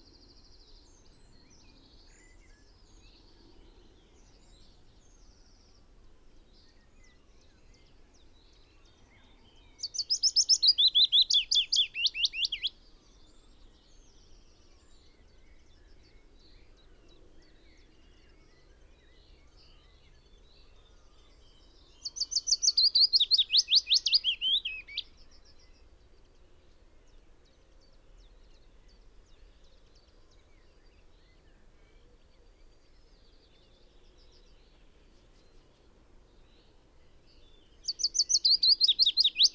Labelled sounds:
Willow Warbler (Phylloscopus trochilus)
- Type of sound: song